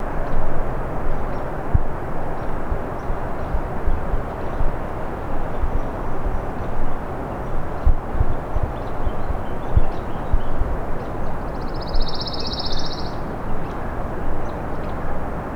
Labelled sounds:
Pine Warbler (Setophaga pinus)
- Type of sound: song
- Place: Pioneer Trail Park, Escanaba, Wells Township (near Gladstone), Delta County, Michigan, United States
- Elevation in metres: 190
- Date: 2023-04-23 09:00
- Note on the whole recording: Unmodified recording of single bird singing in pine tree tops within 0.25 mile of US41. Substituted 1 second silence for two particularly noisy periods. This end of the park is a pine-treed woodland that covers a hilly embankment above the highway, and has been favored by Pine Warblers in previous years. Today, although temperature was 27 degrees and it was overcast, with snow in the forecast, there were a number of birds present including the Pine Warbler, a Hermit Thrush (not singing), Black-capped Chickadees and American Goldfinches, as well as woodpeckers